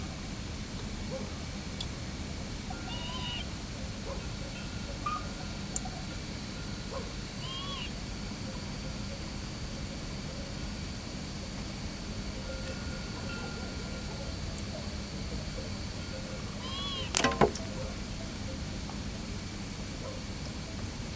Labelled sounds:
Northern Lapwing (Vanellus vanellus)
- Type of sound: aberrant, nocturnal flight call
- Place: Sare, Pyrénées-Atlantiques, Nouvelle-Aquitaine, France
- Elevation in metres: 440
- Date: 2021-08-25 01:24